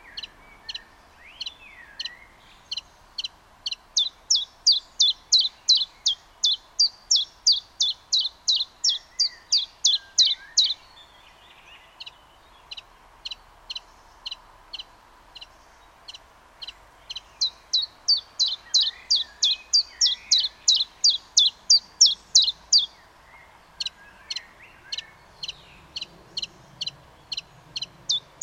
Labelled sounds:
Common Chiffchaff (Phylloscopus collybita)
- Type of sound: song